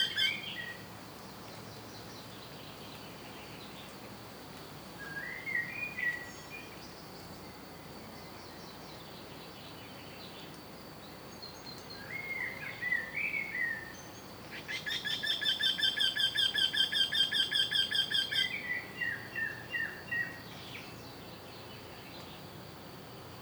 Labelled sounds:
Eurasian Wryneck (Jynx torquilla)
- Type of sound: song